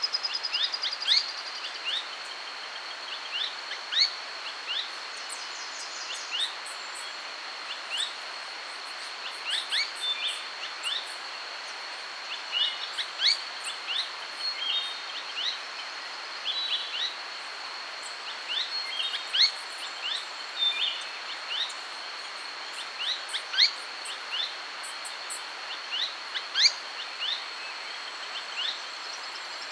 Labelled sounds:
Azara's Spinetail (Synallaxis azarae)
- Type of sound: call